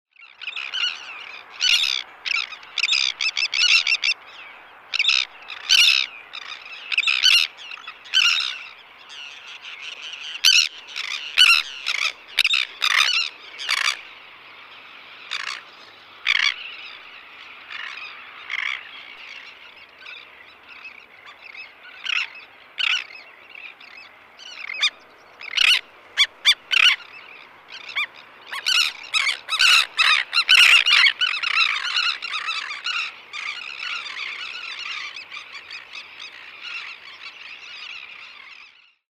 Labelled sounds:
Elegant Tern (Thalasseus elegans)
- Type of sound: flight call
- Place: Bolsa Chica Ecological Preserve, Huntington Beach, Orange County, California, United States
- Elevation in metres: 0
- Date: 2015-04-07 08:06
- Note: many in flight overhead Forster's Tern briefly in background at 0:09